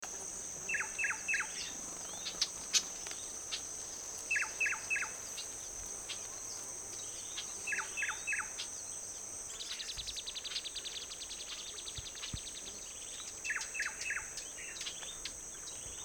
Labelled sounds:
Papyrus Gonolek (Laniarius mufumbiri)
- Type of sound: song
- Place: Lake Kanyaboli, Siaya, Kenya
- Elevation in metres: 1100
- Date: 2020-03-04 09:00